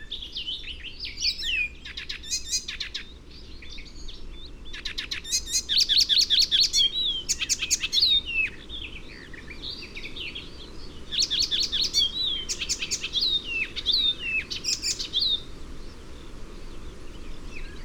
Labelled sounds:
Icterine Warbler (Hippolais icterina)
- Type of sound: song